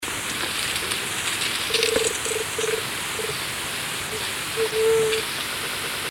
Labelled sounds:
White-tipped Dove (Leptotila verreauxi)
- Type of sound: song
- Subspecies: decolor
- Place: Loja: Papaya, s bank of Río Paquishapa, Ecuador
- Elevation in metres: 1900
- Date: 1992-11-03 17:37